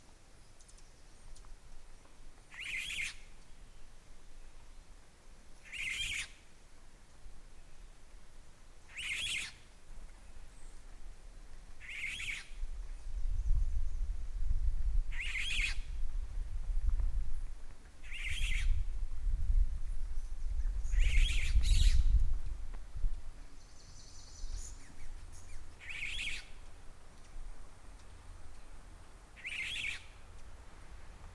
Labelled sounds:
White-throated Jay (Cyanolyca mirabilis)
- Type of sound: call
- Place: Ejido Carrizal de Bravo, Guerrero, Mexico
- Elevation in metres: 2633
- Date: 2010-06-12 9:06
- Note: commonest call type, another call hetween 7th and 8th of commonest call